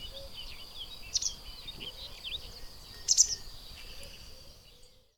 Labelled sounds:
White Wagtail (Motacilla alba)
- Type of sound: call
- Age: adult
- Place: Arrondissement de Châtellerault (near Berthegon), Vienne, Nouvelle-Aquitaine, France
- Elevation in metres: 80
- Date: 2021-04-28 11:30
- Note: Call during take-off from ground